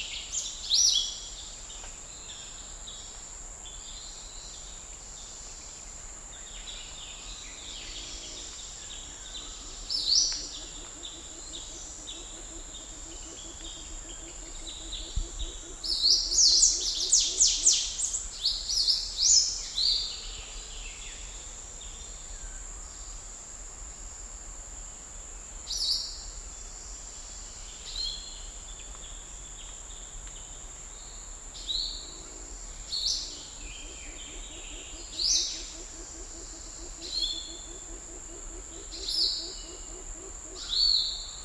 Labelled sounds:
Lemon Dove (Columba larvata)
- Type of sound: song